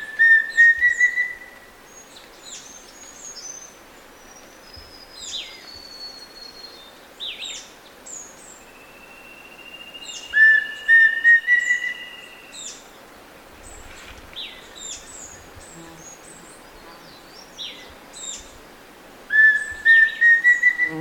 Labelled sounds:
Pheasant Cuckoo (Dromococcyx phasianellus)
- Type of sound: song